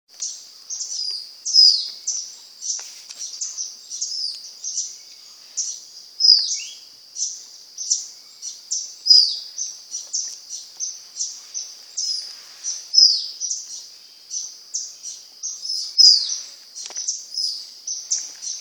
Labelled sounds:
Crimson-collared Tanager (Ramphocelus sanguinolentus)
- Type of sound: call
- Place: Parque Eco-Arqueológico Los Naranjos, Santa Cruz de Yojoa, Cortés, Honduras
- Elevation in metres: 650
- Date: 2015-02-08 10:00